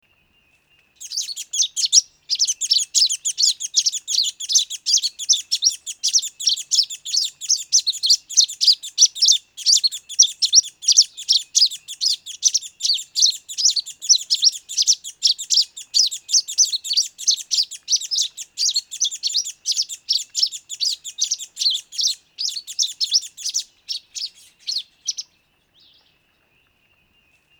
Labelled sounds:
Santa Marta Warbler (Myiothlypis basilica)
- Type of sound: song
- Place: San Lorenzo Ridge, Santa Marta Mountains, Colombia
- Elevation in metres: 2600
- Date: 2014-01-24 06:45
- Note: song in response to playback from the same pair of birds as in XC165599